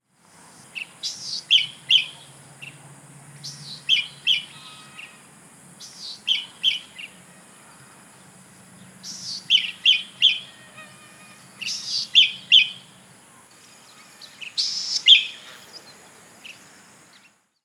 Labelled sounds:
Golden-headed Cisticola (Cisticola exilis)
- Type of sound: song
- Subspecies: diminutus
- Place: Cattana Wetlands, Queensland, Australia
- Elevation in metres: 10
- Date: 2017-01-22 08:00